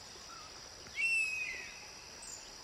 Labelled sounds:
Crested Honey Buzzard (Pernis ptilorhynchus)
- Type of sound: call
- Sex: male
- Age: adult
- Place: Sinharaja Forest Reserve, Sri Lanka
- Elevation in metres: 650
- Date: 2022-03-12 07:00